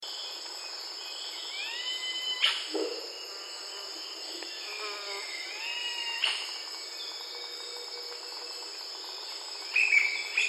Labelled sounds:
Strong-billed Woodcreeper (Xiphocolaptes promeropirhynchus)
- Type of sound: song
- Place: Machadinho d'Oeste, Rondônia, Brazil
- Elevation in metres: 90
- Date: 2014-02-09 09:00